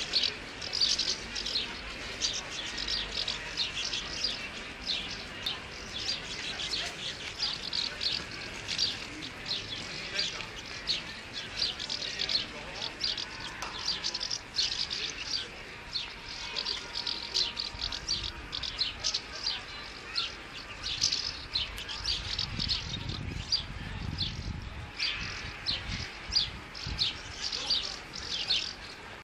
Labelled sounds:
Common House Martin (Delichon urbicum)